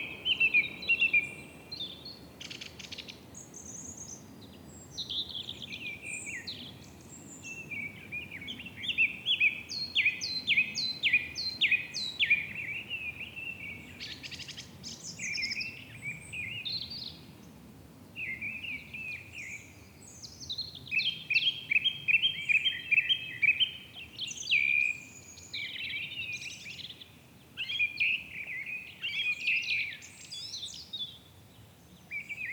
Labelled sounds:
Song Thrush (Turdus philomelos)
- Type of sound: song